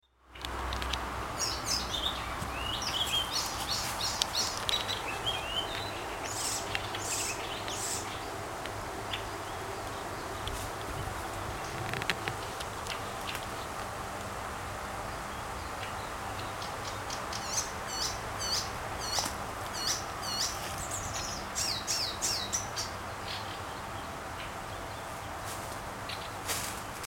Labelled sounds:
Icterine Warbler (Hippolais icterina)
- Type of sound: song
- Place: Falun, Falun Municipality, Dalarnas län, Sweden
- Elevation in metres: 120
- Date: 2018-05-24 11:30